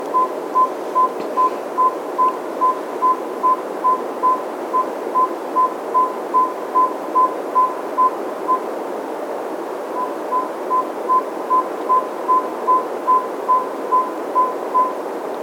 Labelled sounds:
Northern Saw-whet Owl (Aegolius acadicus)
- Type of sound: song
- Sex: male
- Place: Cedar Spring, San Gabriel Mountains, Los Angeles County, California, United States
- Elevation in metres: 2100
- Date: 2020-05-17 20:20
- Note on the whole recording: Male advertising toots. Recorded at a nest cavity. Habitat: open forest with white fir, Jeffrey pine, sugar pine, and incense cedar. Equipment: Sony PCM-M10, Sennheiser ME62, and a Telinga 22 inch parabola mounted on a tripod